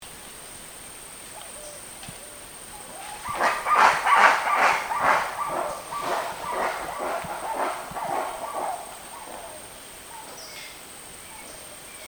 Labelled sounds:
Spix's Guan (Penelope jacquacu)
- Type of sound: call
- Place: Cristalino Jungle Lodge-Francisco Trail, Alta Floresta, State of Mato Grosso, Brazil
- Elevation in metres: 260
- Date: 2018-11-07 10:30
- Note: Multiple individuals about 80ft away in mid story of terra firme forest